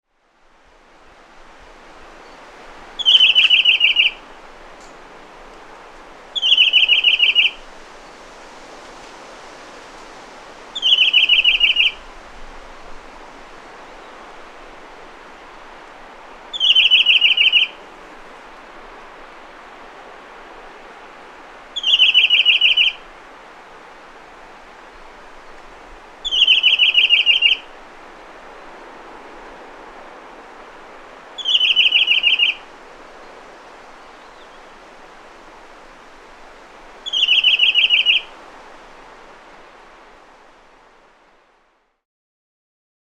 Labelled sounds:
Bar-winged Wren-Babbler (Spelaeornis troglodytoides)
- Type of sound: song
- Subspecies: unknown
- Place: Mount Fansipan, Vietnam
- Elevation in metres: 2800
- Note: New species for Vietnam